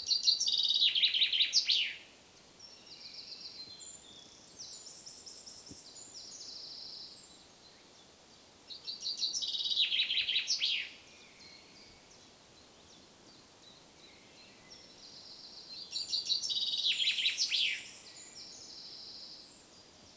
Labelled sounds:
Common Chaffinch (Fringilla coelebs)
- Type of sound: song